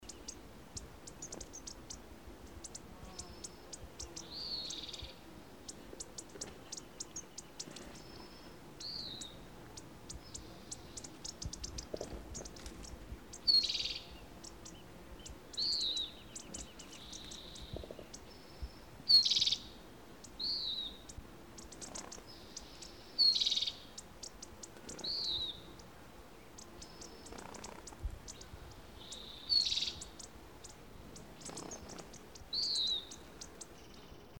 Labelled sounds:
American Bushtit (Psaltriparus minimus)
- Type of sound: call
- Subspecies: minimus
- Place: Santa Ana River Valley, San Bernardino Mountains, United States
- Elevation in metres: 1800
- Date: 2001-06-03 08:00
- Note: calls and wingbeats from short-distance flights